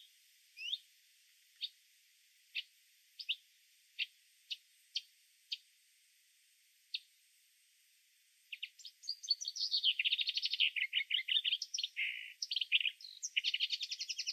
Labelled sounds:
Marsh Warbler (Acrocephalus palustris)
- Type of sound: song